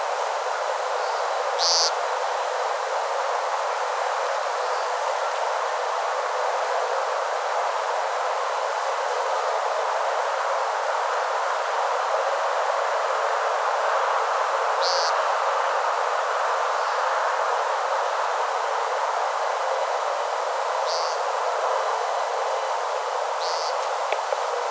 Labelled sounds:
American Woodcock (Scolopax minor)
- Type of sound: Peent, call
- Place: Ernest Oros Nature Preserve, Avenel, New Jersey, United States
- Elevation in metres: 0
- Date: 2020-03-02 18:00